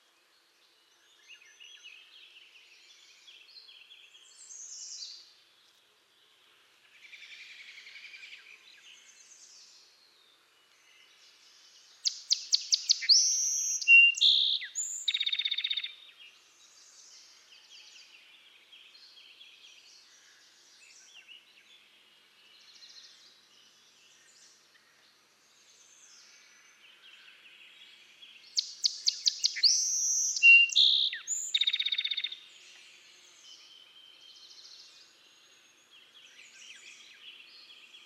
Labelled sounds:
Song Sparrow (Melospiza melodia)
- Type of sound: song